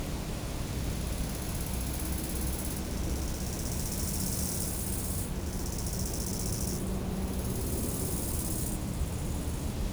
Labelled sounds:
Chorthippus biguttulus
- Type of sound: calling song
- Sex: male
- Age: adult
- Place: Botanicheskiy Sad (near Cheboksary), Gorod Cheboksary, Chuvashia Republic, Russian Federation
- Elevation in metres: 170
- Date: 2023-08-12 10:00